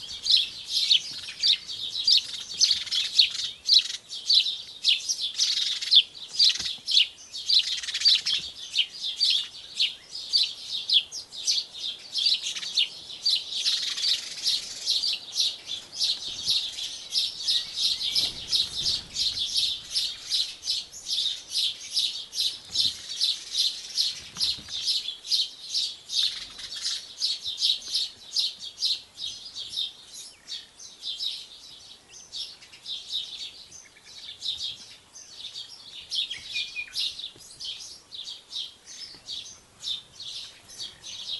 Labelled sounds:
House Sparrow (Passer domesticus)